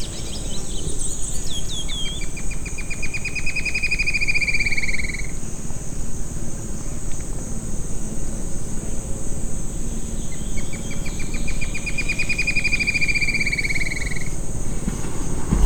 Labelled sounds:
Straight-billed Woodcreeper (Dendroplex picus)
- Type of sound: song